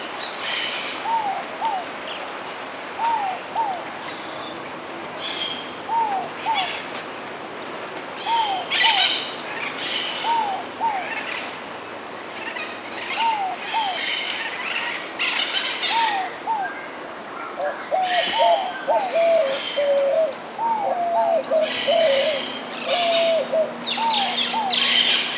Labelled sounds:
Inca Dove (Columbina inca)
- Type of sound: song
- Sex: male
- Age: adult
- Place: Lagunillas, Garabito, Provincia de Puntarenas, Costa Rica
- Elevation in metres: 60
- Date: 2024-02-11 06:00